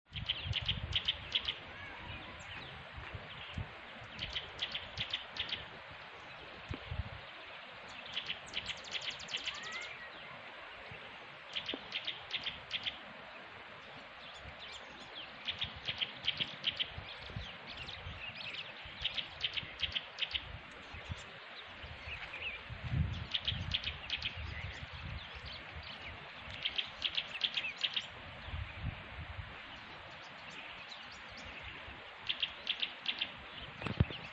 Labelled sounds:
Grey-backed Camaroptera (Camaroptera brevicaudata)
- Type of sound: song
- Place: Mandegee farm, oloitoktok, Kenya
- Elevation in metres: 1500
- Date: 2020-11-15 12:05
- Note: bird heard in higher branches of a thorny tree